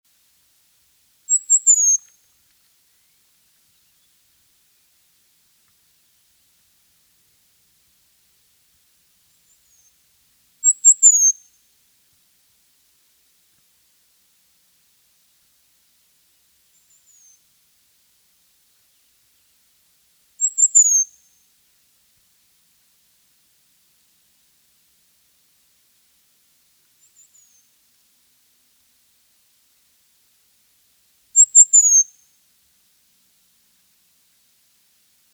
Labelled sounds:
Gillett's Lark (Mirafra gilletti)
- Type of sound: song
- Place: Awash NP, Oromia, Ethiopia
- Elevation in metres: 1000
- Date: 2015-12-10